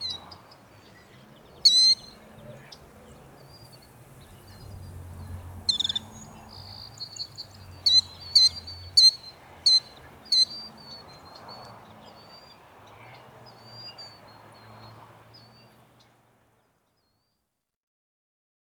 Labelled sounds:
Killdeer (Charadrius vociferus)
- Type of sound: call